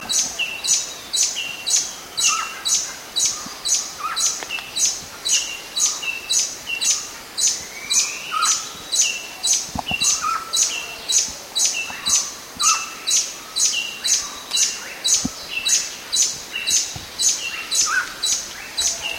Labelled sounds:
Long-billed Hermit (Phaethornis longirostris)
- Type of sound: song
- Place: Reserva El Jaguar, Jinotega, Nicaragua
- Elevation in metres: 1300
- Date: 2016-02-24 07:30